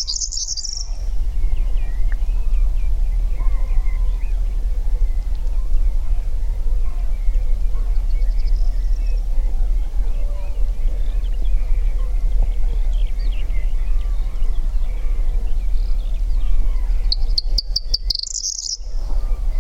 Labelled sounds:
Corn Bunting (Emberiza calandra)
- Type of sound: song